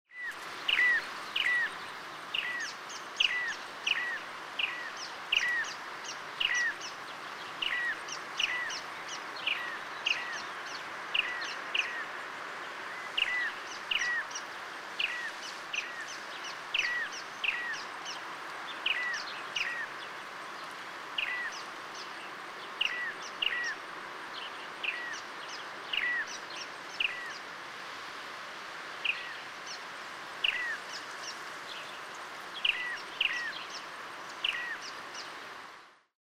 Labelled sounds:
Singing Cisticola (Cisticola cantans)
- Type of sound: song
- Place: Tujering, Gambia
- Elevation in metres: 20
- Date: 2018-06-19 17:00